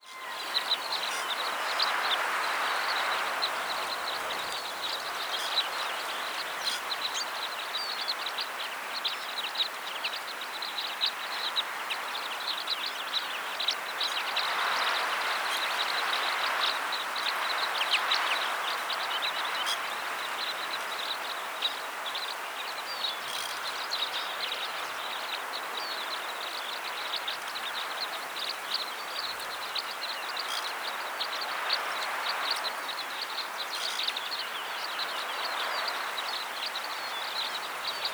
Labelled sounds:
Red Crossbill (Loxia curvirostra)
- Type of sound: flight call
- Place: Kõrgessaare Parish, Hiiumaa, Estonia
- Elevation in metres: 20
- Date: 2021-05-12 07:00
- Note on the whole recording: Migrating flocks - very chaotic! HPF, intervals shortened, strong wind. By J. Rochefort: a lot of N3!!. But also N6 at 1'09" for ex or 1'08"3 or 1'17"65 or 1'19"7 etc.... N5 (1'15" to 1'17" for ex or 1'21"8, 1'31"3 etc. A lot !! 1'33" to 1'36" for ex). And 1 or 2 N11 (14"45, 14"73, 15"9, 16"3, 21"3)